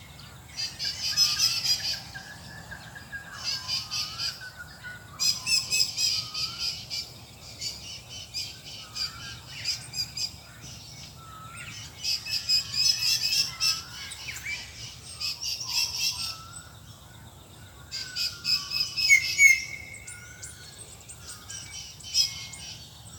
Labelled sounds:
Brown Honeyeater (Lichmera indistincta)
- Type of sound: call
- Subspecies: ocularis
- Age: adult
- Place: Aspley, Brisbane City, Queensland, Australia
- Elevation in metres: 30
- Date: 2020-11-21 05:51